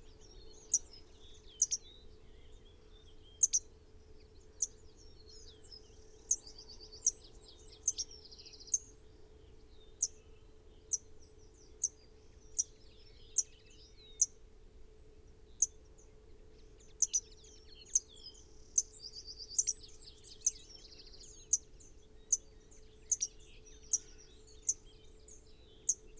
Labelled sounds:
White Wagtail (Motacilla alba)